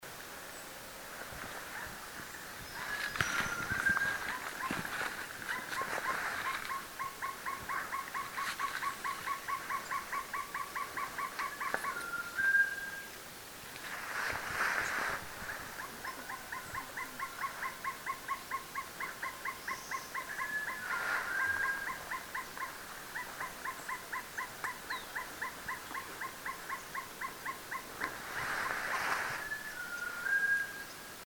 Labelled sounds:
Blackish Tapaculo (Scytalopus latrans)
- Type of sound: song
- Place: Gachantivá, Boyacá, Colombia
- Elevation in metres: 2600
- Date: 2017-09-05 06:39